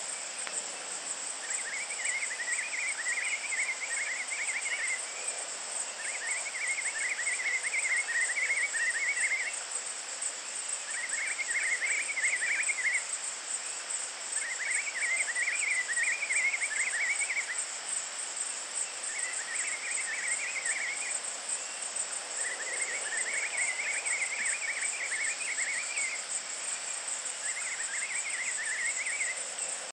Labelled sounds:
East Coast Akalat (Sheppardia gunningi)
- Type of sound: song